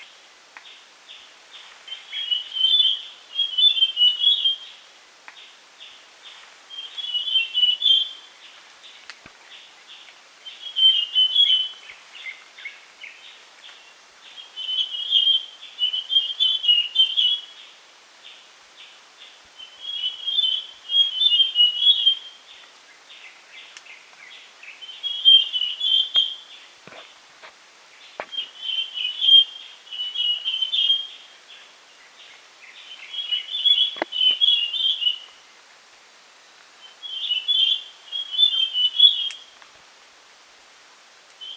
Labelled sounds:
Archer's Ground Robin (Cossypha archeri)
- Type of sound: song
- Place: Mubwindi Swamp Trail, Rubanda, Kisoro, Western Region, Uganda
- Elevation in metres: 2000
- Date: 2018-08-10 10:00